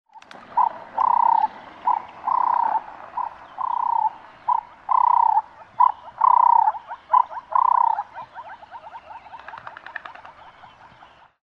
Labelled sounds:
Ring-necked Dove (Streptopelia capicola)